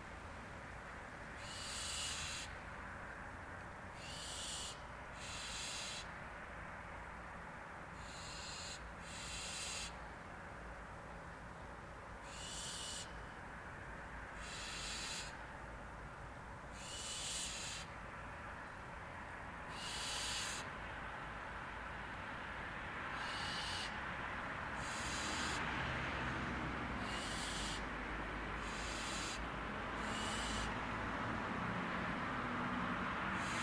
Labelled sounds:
Western Barn Owl (Tyto alba)